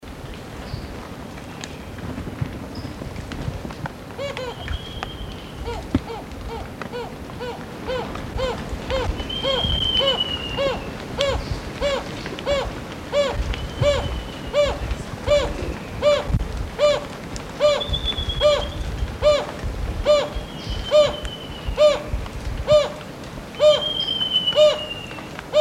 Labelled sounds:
Jocotoco Antpitta (Grallaria ridgelyi)
- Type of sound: song, call
- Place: Zamora-Chinchipe: Reserva Tapichalaca, Ecuador
- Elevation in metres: 2550
- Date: 2003-01-07 08:30